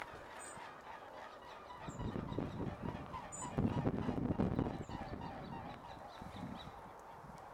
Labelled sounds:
Mute Swan (Cygnus olor)
- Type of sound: wingbeats
- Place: Beddington Farm, London, United Kingdom
- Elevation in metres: 30
- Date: 2020-10-10 09:58
- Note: Slightly modified with High Pass Filter and amplified. Recorded using Tascam DR-05x recorder. Wingbeats of a pair that flew very close by, near a wetland site in the autumn